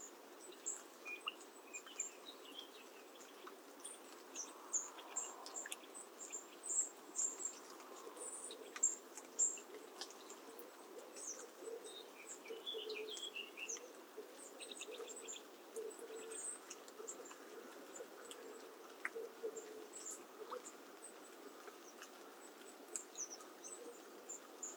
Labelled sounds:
Eurasian Nuthatch (Sitta europaea)
- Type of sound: call